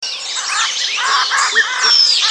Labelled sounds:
Rufous-backed Wren (Campylorhynchus capistratus)
- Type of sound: call
- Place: PN Santa Rosa, Guanacaste, Costa Rica
- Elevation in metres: 300
- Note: waah call